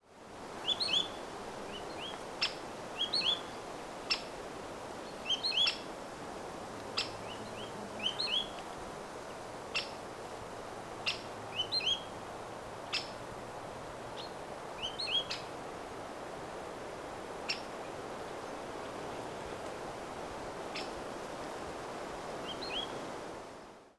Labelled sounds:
Woodlark (Lullula arborea)
- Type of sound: alarm call
- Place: Sierra Norte (near Rascafría), Madrid, Comunidad de Madrid, Spain
- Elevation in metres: 1200
- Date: 2016-08-20 11:44